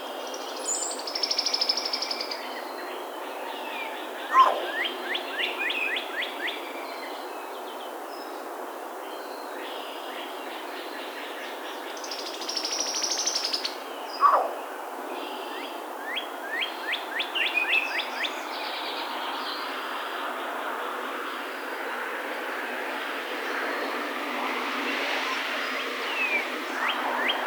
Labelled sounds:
Green Heron (Butorides virescens)
- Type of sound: call